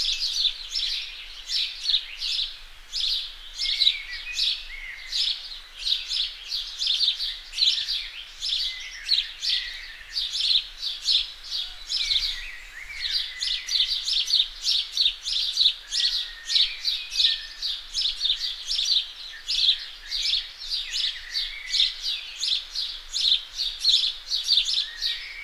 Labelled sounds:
House Sparrow (Passer domesticus)
- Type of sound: call
- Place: Beddgelert, Gwynedd, Wales, United Kingdom
- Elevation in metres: 50
- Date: 2023-05-26 04:50